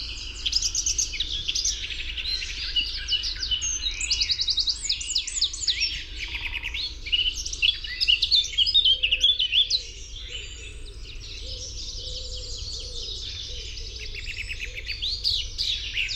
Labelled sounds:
Eurasian Blackcap (Sylvia atricapilla)
- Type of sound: song